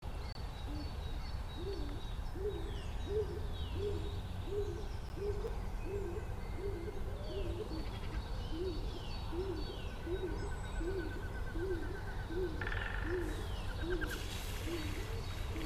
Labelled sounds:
Stock Dove (Columba oenas)
- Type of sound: song
- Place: Teupitz-Köriser Seengebiet (near Königs Wusterhausen), Brandenburg, Germany
- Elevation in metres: 60
- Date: 2014-03-02 07:20